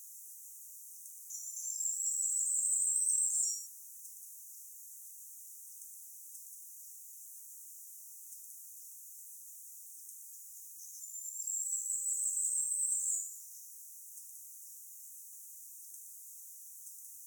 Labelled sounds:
Common Firecrest (Regulus ignicapilla)
- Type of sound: song
- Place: Buros, Pyrénées-Atlantiques, Nouvelle-Aquitaine, France
- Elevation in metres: 200
- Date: 2020-04-22 10:00